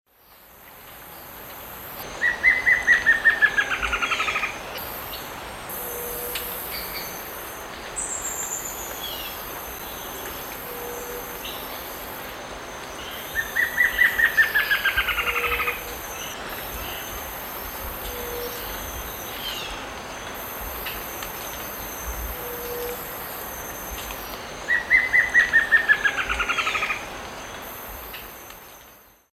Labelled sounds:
Plain Antvireo (Dysithamnus mentalis)
- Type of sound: song
- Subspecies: aequatorialis
- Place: Santo Domingo: 'Tinalandia', Ecuador
- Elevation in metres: 800